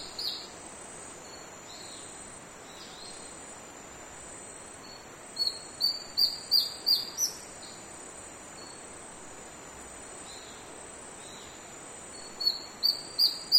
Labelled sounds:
Magdalena Antbird (Sipia palliata)